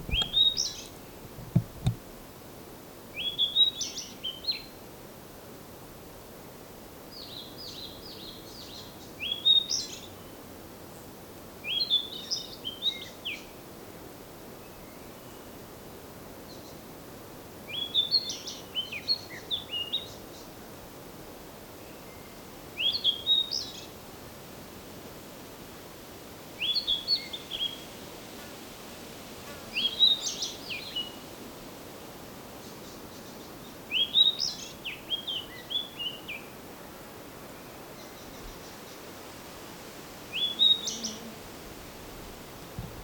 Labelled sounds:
Green-backed Flycatcher (Ficedula elisae)
- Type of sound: song
- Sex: male
- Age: adult
- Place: 小龙门国家森林公园, Beijing, China
- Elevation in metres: 1185
- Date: 2022-06-05 15:30